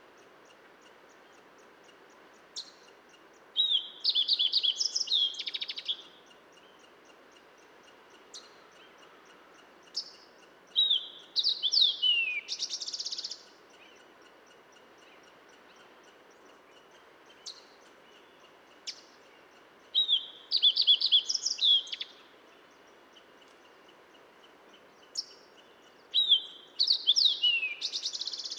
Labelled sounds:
Sooty Fox Sparrow (Passerella unalaschcensis)
- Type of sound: song